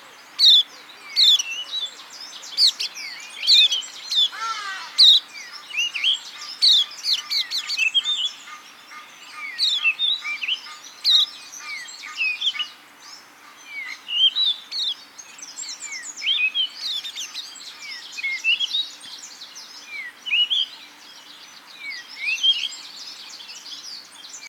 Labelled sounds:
Cape White-eye (Zosterops virens)
- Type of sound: call